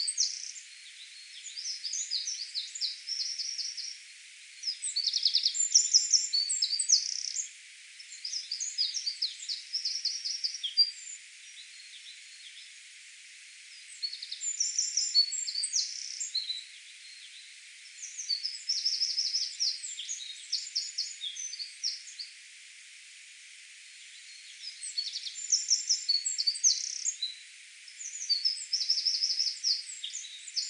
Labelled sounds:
Eurasian Wren (Troglodytes troglodytes)
- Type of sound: song